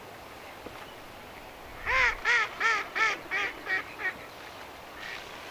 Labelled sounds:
Mallard (Anas platyrhynchos)
- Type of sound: call, wing beats
- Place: Otmoor RSPB, Oxfordshire, England, United Kingdom
- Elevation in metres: 60
- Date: 2021-09-29 18:38